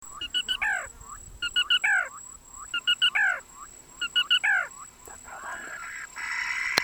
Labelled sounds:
Black Rail (Laterallus jamaicensis)
- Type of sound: call, song
- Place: Sur de Pista Aerea de Brus laguna, Departamento de gracias a dios, Honduras
- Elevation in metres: 10
- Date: 2016-09-20 15:00